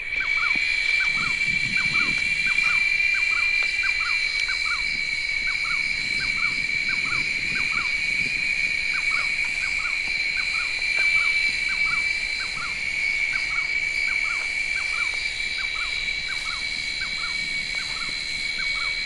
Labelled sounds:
Tawny-collared Nightjar (Antrostomus salvini)
- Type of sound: song
- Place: La Pesca area, Tamaulipas, Mexico
- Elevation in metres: 0
- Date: 2000-06-09 19:00
- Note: ID certainty 100%. (Archiv. tape 105 side B track 5 seq. B)